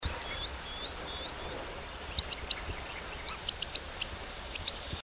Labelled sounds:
Spotted Sandpiper (Actitis macularius)
- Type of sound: flight call
- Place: Rankin Bottoms, White Pine, Tennessee, United States
- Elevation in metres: 300
- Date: 2012-09-04 11:30
- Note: Bird flushed from the waters edge